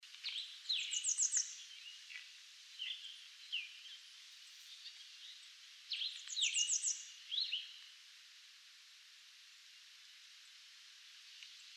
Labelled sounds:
Blue-headed Vireo (Vireo solitarius)
- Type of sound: song
- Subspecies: solitarius
- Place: Beaver Lake Recreation Site, Liard Highway Km 10, British Columbia, Canada
- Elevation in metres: 550
- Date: 2014-06-14 18:11
- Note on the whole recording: singing from the canopy of tall boreal forest; 2nd recording of this individual (some wind in the trees--mediocre quality)